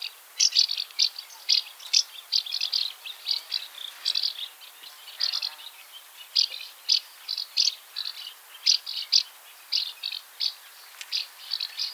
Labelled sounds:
Common House Martin (Delichon urbicum)